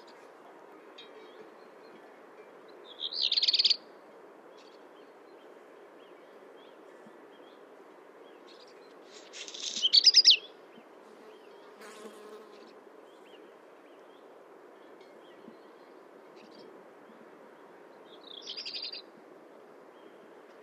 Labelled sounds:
Black Redstart (Phoenicurus ochruros)
- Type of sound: song